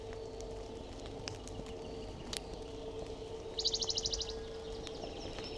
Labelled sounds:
Western Bonelli's Warbler (Phylloscopus bonelli)
- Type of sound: song
- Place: Södra lunden, Ottenby, Öland, Sweden
- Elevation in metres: 10
- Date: 2021-05-28 11:00
- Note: Id from recording. A Bonellis warbler was documented from the locality the day before though